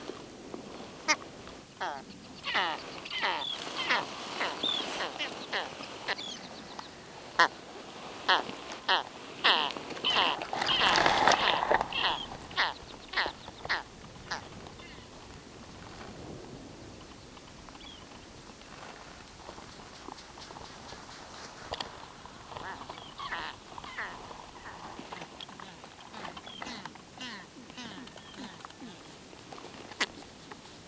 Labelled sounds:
Great Skua (Stercorarius skua)
- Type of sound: alarm call, call, flight call, song
- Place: Eastern Region, Iceland
- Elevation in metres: 10
- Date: 2018-08-02 20:00